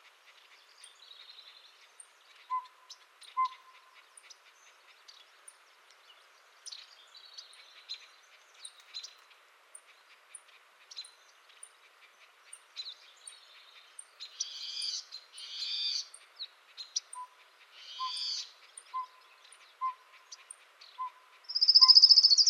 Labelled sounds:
Northern Pygmy Owl (Glaucidium californicum)
- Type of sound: song